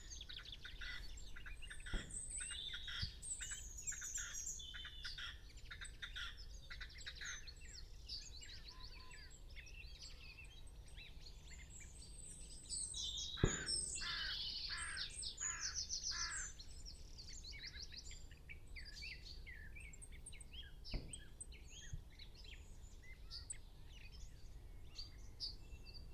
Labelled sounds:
Red-legged Partridge (Alectoris rufa)
- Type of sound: call
- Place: Ryedale District (near West Heslerton), North Yorkshire, England, United Kingdom
- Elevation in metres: 170
- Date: 2017-03-29 07:59